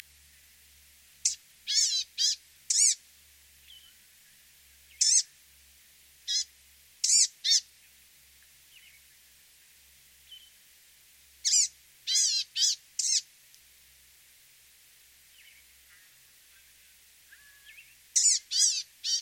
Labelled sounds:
Blue-grey Gnatcatcher (Polioptila caerulea)
- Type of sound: song
- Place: Chinle, Apache County, Arizona, United States
- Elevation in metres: 1700
- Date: 2015-05-07 14:13
- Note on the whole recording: Recorded with Sennheiser ME64 /K6 microphone & Olympus LS-14 recorder. Modifications: Removed Frequency Band 0-1800; Amplified 9 dB Same individual as XC253947 & XC253948 Note: This recording is 13:13 Arizona Time